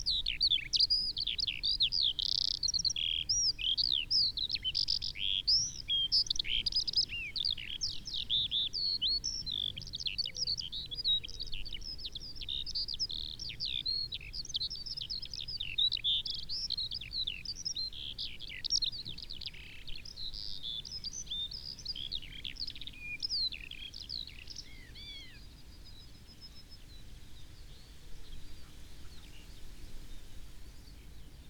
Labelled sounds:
Eurasian Skylark (Alauda arvensis)
- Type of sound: song
- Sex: male
- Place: Ryedale District (near Helperthorpe), North Yorkshire, England, United Kingdom
- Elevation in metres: 80
- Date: 2014-06-18 06:39